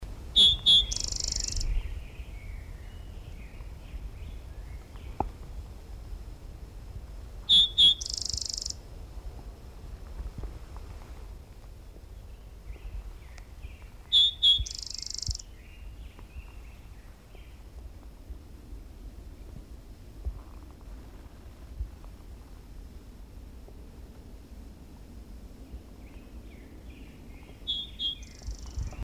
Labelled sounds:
Spotted Towhee (Pipilo maculatus)
- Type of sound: song
- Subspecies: montanus
- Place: Hunter Mountain, Death Valley National Park, Inyo County, United States
- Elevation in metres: 2200
- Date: 1995-05-12
- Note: Individual No 7 recorded today